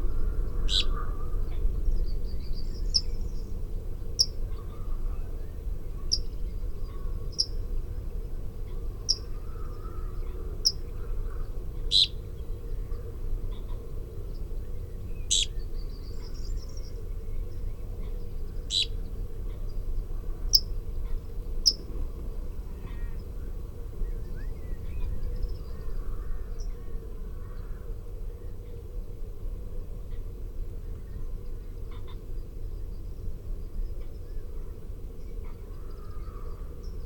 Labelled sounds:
Corn Bunting (Emberiza calandra)
- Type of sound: call